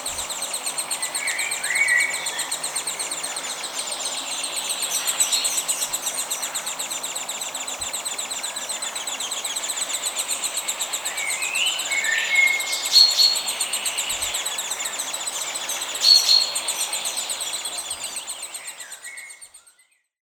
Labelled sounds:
Lesser Spotted Woodpecker (Dryobates minor)
- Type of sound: begging call